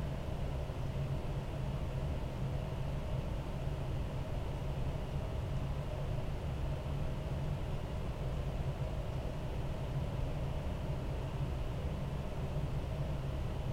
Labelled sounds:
Tawny Owl (Strix aluco)
- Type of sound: call